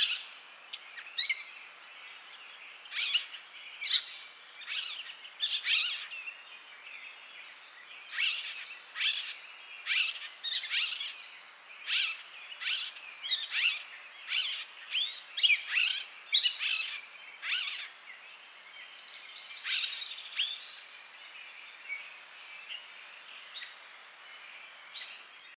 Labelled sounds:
Grey Catbird (Dumetella carolinensis)
- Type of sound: song